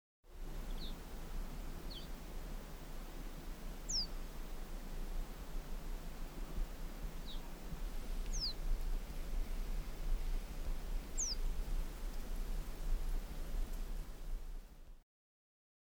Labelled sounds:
Common Reed Bunting (Emberiza schoeniclus)
- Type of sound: call
- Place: Gmina Dzierzgowo, Mława County, Masovian Voivodeship, Poland
- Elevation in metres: 140
- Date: 2018-10-27 10:30